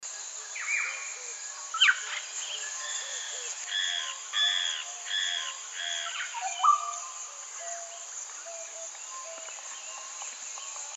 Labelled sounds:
Mombasa Woodpecker (Campethera mombassica)
- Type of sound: song
- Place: Arabuko-Sokoke Forest, Kenya
- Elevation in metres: 60
- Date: 2018-12-05 07:04